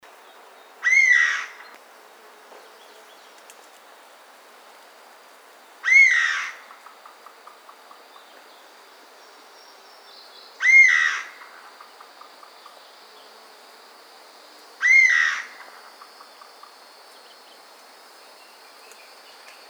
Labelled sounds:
Chinese Bamboo Partridge (Bambusicola thoracicus)
- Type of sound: call, song
- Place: Longcanggou, Yingjing, Sichuan, China
- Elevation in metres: 1800
- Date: 2014-05-31 14:53
- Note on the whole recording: Pair of birds in dense bamboo. Same birds as XC183656. XC183657